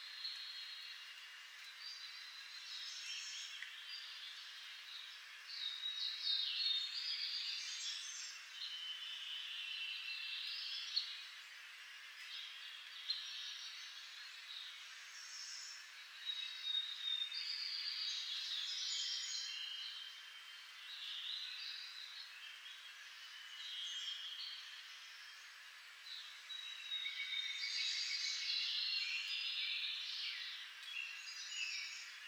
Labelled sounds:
Hammond's Flycatcher (Empidonax hammondii)
- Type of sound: song